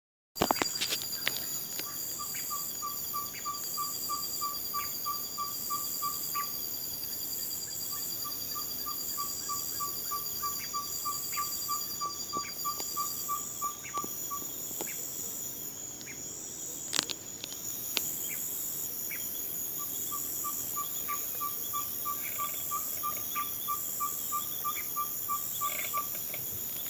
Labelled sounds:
Ferruginous Pygmy Owl (Glaucidium brasilianum)
- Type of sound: song
- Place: Cartagena Botanical Gardens, Turbaco, Bolivar, Colombia
- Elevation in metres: 120
- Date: 2017-09-19 17:30